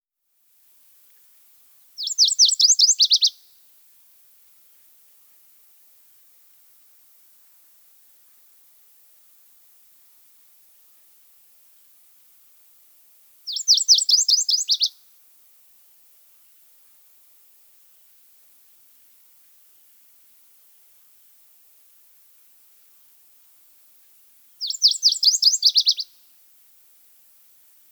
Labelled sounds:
Lazuli Bunting (Passerina amoena)
- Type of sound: song
- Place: Otay Mountain, near Dulzura, San Diego County, California, United States
- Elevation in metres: 1000
- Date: 2023-05-08 06:28